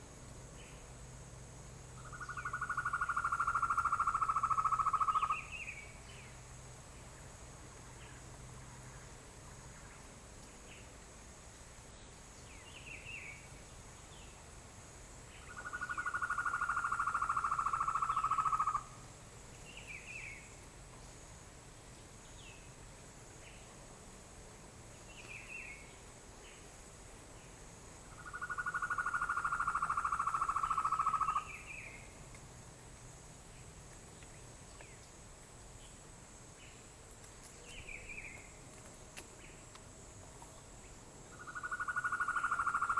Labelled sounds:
Masked Antpitta (Hylopezus auricularis)
- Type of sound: song